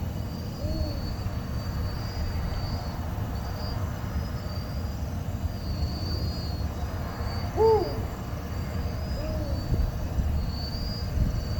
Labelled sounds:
Greyish Eagle-Owl (Bubo cinerascens)
- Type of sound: song